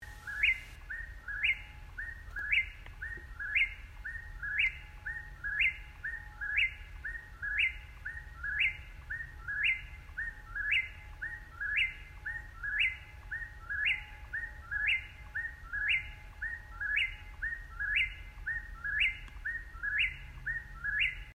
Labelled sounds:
Eastern Whip-poor-will (Antrostomus vociferus)
- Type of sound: song
- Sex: male
- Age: adult
- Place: Wainfleet, Regional Municipality of Niagara, Ontario, Canada
- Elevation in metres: 180
- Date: 2019-06-08 21:18
- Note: The location is slightly northwest of Port Colborne, ON. Much of the area is agricultural land, but the bird nest in Wainfleet Bog Conservation Area. The bog has been mined for peat, and in some areas European White Birch (Betula pendula) has displaced much of the native woody vegetation. In the vicinity of Wilson Rd (sometimes spelled Willson Rd), the vegetation is a mix of Eastern Cottonwood (Populus deltoides), Black Willow (Salix nigra), Pussy Willow (Salix discolor), Red Maple (Acer rubrum), Silver Maple (Acer saccharinum) and other wetland trees typically found in the Carolinian Zone of southern Ontario